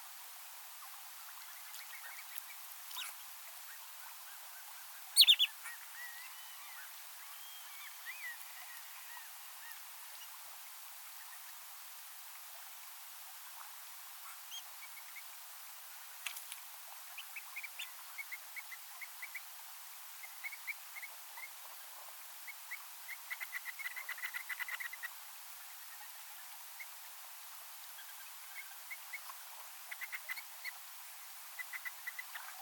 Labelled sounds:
Wood Sandpiper (Tringa glareola)
- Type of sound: call